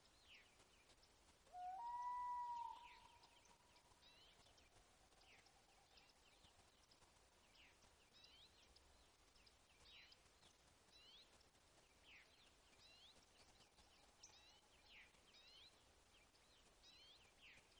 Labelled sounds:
Common Loon (Gavia immer)
- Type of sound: call